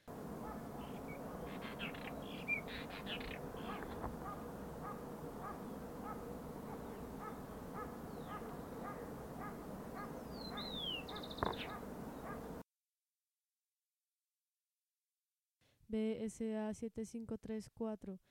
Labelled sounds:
Apolinar's Wren (Cistothorus apolinari)
- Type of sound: call, song
- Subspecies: apolinari
- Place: Humedal de Tibanica, Bosa, Bogotá D.C., Colombia
- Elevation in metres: 2546
- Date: 2000-06-01